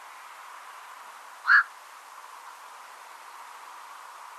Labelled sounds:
Black-crowned Night Heron (Nycticorax nycticorax)
- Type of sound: nocturnal flight call
- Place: Arrondissement de Bayonne (near Urrugne), Pyrénées-Atlantiques, Nouvelle-Aquitaine, France
- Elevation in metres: 20
- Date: 2022-03-28 04:00